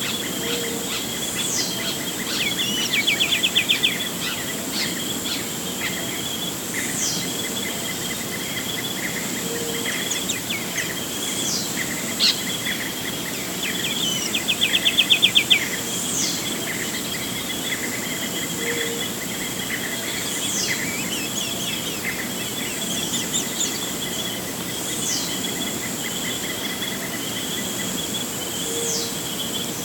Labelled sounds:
White-winged Becard (Pachyramphus polychopterus)